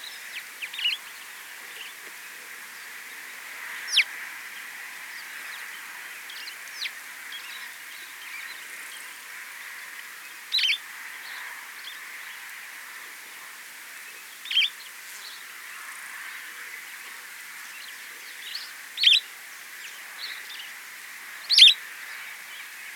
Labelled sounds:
Cape Sparrow (Passer melanurus)
- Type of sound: call